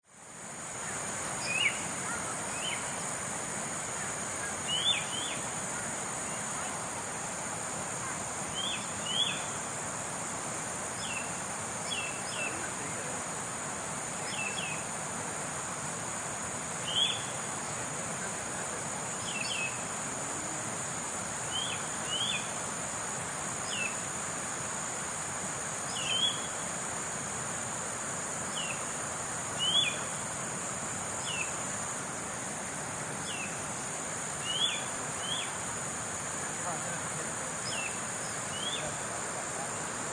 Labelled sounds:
Black-billed Thrush (Turdus ignobilis)
- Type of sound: call
- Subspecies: debilis
- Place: Comunidad Napurak, Yacuambi, Zamora Chinchipe, Ecuador
- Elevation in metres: 950
- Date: 2014-05-24 12:00
- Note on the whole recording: Registrada junto a la carretera principal (Zamora-Yacuambi), cerca del río Yacuambi en un sector muy intervenido, esta ave es algo común en esta zona. Paper